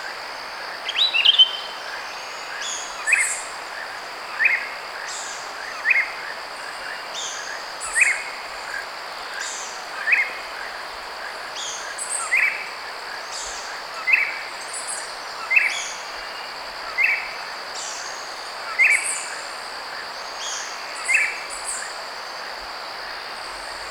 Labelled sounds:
Grey-breasted Wood Wren (Henicorhina leucophrys)